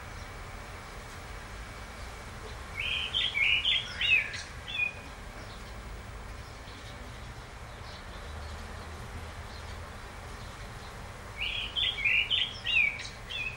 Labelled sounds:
Karoo Thrush (Turdus smithi)
- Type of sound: song